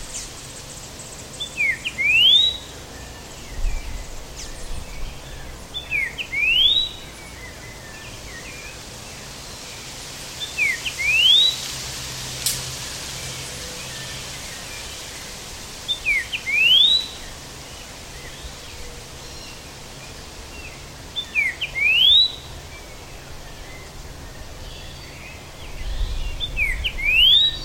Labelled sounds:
Cinnamon-bellied Saltator (Saltator grandis)
- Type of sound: song